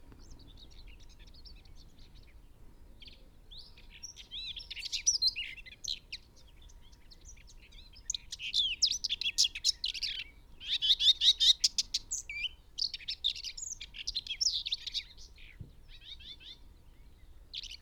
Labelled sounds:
Common Whitethroat (Curruca communis)
- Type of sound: call, song
- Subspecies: communis
- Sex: male
- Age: adult
- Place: Great Britain (near Helperthorpe), North Yorkshire, England, United Kingdom
- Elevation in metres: 80
- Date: 2021-05-11 08:12
- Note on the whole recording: Whitethroat song ... dpa 4060s in parabolic to MixPre3 ... not edited ... background noise ... two males having a dispute